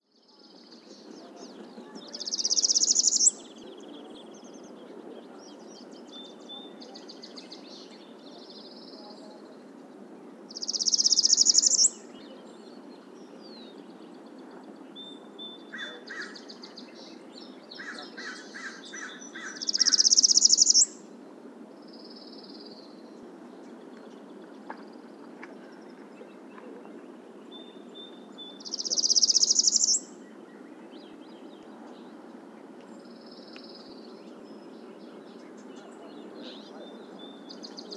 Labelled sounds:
Northern Parula (Setophaga americana)
- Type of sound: song
- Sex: male
- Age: adult
- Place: Los Osos, Montana de Oro Campground, San Luis Obispo County, California, United States
- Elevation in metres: 20
- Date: 2022-05-22 7:38
- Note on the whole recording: Field marks seen: broken eye ring, yellow throat and chest, yellow lower mandible, dull yellow (green) mantle, 2 white wing bars, blue gray head, wings and back. Buzzy end note indicates west of Mississippi variety of NOPA. (Sennheiser ME62 omni mic, 24 inch Roché parabola, Marantz PMD 661)